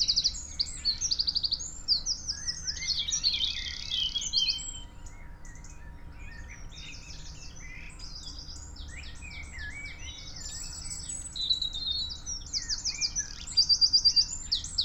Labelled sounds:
Eurasian Wren (Troglodytes troglodytes)
- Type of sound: song